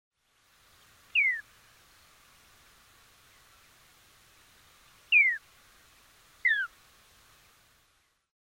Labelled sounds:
Large Elaenia (Elaenia spectabilis)
- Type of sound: call
- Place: Isla Irupe (rio San Javier), San Javier, Santa Fe, Argentina
- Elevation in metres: 40